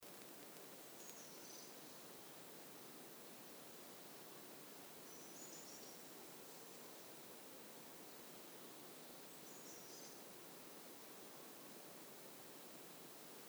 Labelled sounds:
Snowy-browed Flycatcher (Ficedula hyperythra)
- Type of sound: song
- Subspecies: pallidipectus
- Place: Bacan, nr Mount Sibela Peak, North Maluku, Indonesia
- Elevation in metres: 1630
- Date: 2014-09-13 06:13